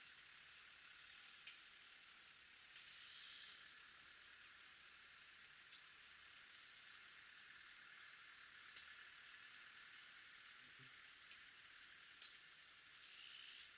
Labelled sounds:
Great Tit (Parus major)